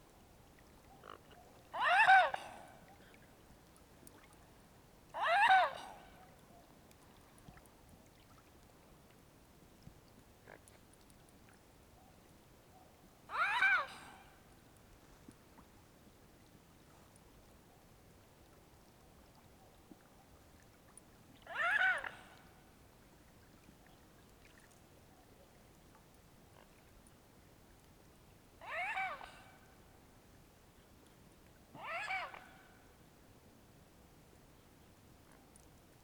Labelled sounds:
Mute Swan (Cygnus olor)
- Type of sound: call
- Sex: female, male
- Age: adult
- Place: Gmina Święciechowa (near Tarnowałąka), leszczyński, Wielkopolskie, Poland
- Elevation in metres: 80
- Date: 2021-02-16 15:00
- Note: Small river. 3 birds: adult male, adult female and one immature. Female call in the background. Recorder Zoom H1N